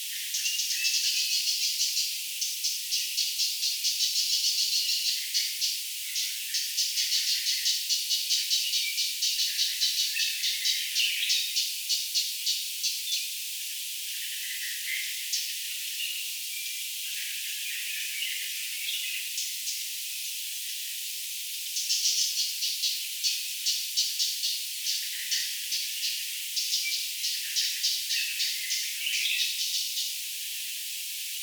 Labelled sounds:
Olive Sunbird (Cyanomitra olivacea)
- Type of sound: call
- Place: Suni camp, Chita Forest, southern Udzungwa Scarp, Tanzania
- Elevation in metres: 1502
- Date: 2019-07-22 07:16